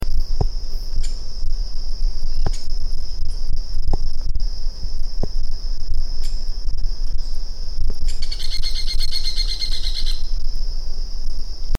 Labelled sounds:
Smoky-brown Woodpecker (Leuconotopicus fumigatus)
- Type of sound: song
- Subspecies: fumigatus
- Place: Wildsumaco, 5km NW Guagua Sumaco, Napo, Ecuador
- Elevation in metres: 1300
- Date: 2008-05-23 16:30